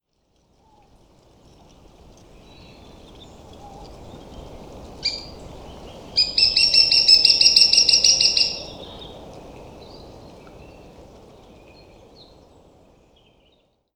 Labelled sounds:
Lesser Spotted Woodpecker (Dryobates minor)
- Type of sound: song
- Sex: male
- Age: adult
- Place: Cerchiara di Calabria, Province of Cosenza, Calabria, Italy
- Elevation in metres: 1100
- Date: 2022-03-27 13:40